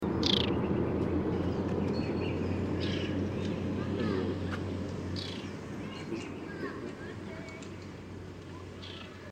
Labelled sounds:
Little Rock Thrush (Monticola rufocinereus)
- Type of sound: call
- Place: Tanomah Tourist Park, Aseer Province, Saudi Arabia
- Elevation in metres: 2300
- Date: 2022-08-18 12:00